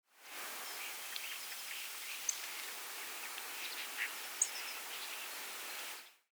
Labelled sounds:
Little Bunting (Emberiza pusilla)
- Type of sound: call
- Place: Oostpunt, Vlieland, Friesland, Netherlands
- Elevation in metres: 10
- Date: 2013-09-21 08:00
- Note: 1st year landing after migration